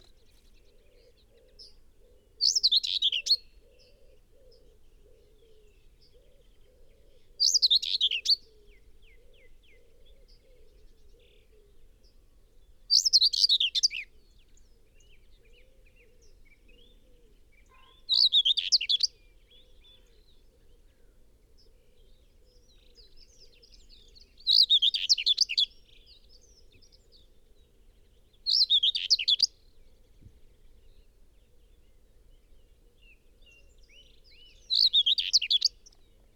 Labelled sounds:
Common Whitethroat (Curruca communis)
- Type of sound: song